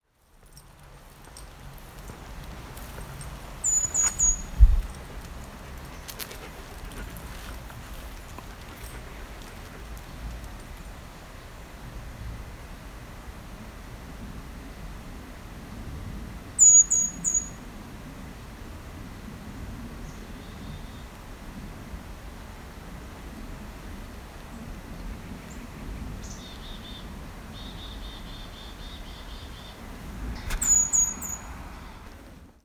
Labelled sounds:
Brown Creeper (Certhia americana)
- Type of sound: call
- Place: Old St Vrain Rd, Boulder Cty, CO, United States
- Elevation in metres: 1700
- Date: 2020-09-30 15:30
- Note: 3 note call from Ponderosa Pine